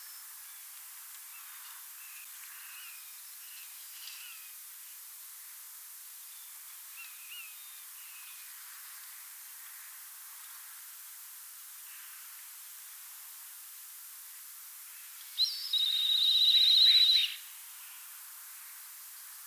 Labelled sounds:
Black Kite (Milvus migrans)